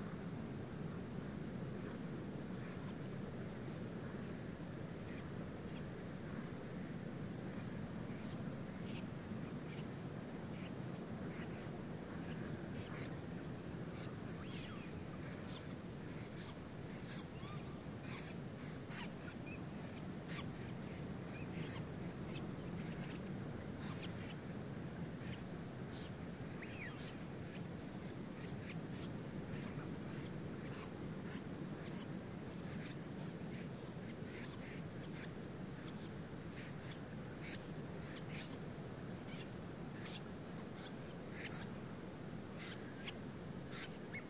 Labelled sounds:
Redwing (Turdus iliacus)
- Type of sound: nocturnal flight call